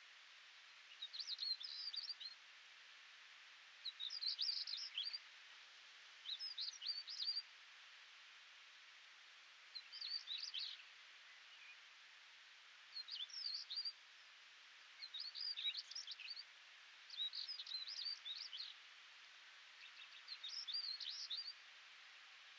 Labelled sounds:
European Stonechat (Saxicola rubicola)
- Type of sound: song